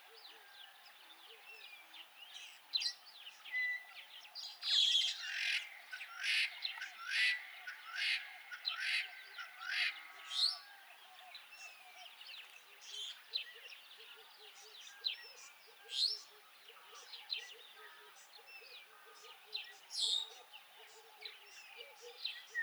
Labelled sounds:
Senegal Parrot (Poicephalus senegalus)
- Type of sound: call